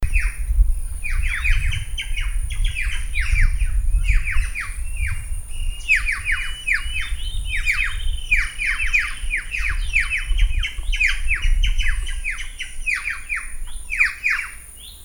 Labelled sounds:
Black-chested Jay (Cyanocorax affinis)
- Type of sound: song
- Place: Sansón Abajo, Darién, Panama
- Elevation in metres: 40
- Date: 2018-01-30 13:51